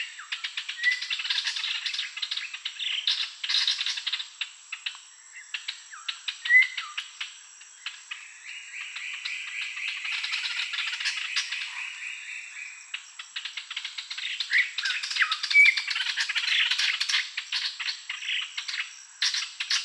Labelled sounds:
Black-cheeked Ant Tanager (Habia atrimaxillaris)
- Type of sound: call